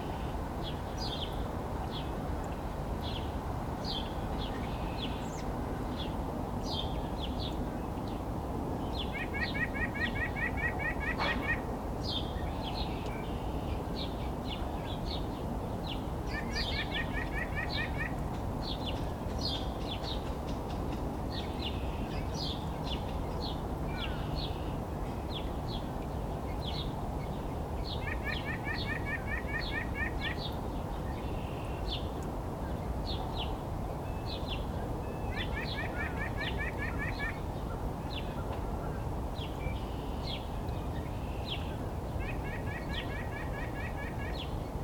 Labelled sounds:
White-breasted Nuthatch (Sitta carolinensis)